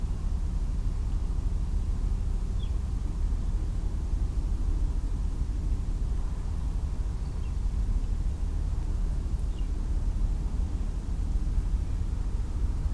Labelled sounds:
Lapland Longspur (Calcarius lapponicus)
- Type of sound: nocturnal flight call
- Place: Jarrow, County Durham, Great Britain, United Kingdom
- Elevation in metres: 30
- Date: 2020-09-16 01:53